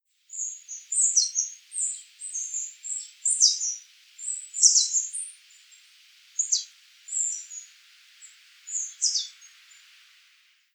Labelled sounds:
Marsh Tit (Poecile palustris)
- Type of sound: call
- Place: Berdorf, Echternach, Grevenmacher, Luxembourg
- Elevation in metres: 320
- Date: 2017-07-29 10:30
- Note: highpass filter, noissereduction toegepast proviciale weg door bos met oude bomen fouragerend, adult 2 vogels